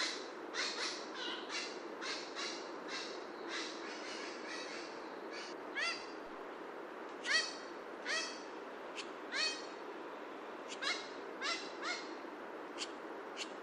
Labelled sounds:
Horned Parakeet (Eunymphicus cornutus)
- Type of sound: call